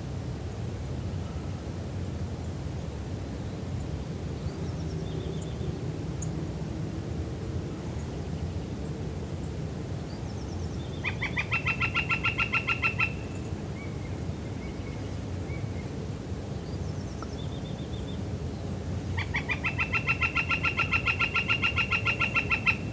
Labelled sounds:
Northern Flicker (Colaptes auratus)
- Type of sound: call